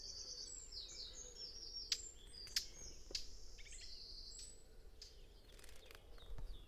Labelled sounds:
Eurasian Blackcap (Sylvia atricapilla)
- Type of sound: call
- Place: Ryedale District (near West Lutton), North Yorkshire, England, United Kingdom
- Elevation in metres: 100
- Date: 2017-05-02 06:37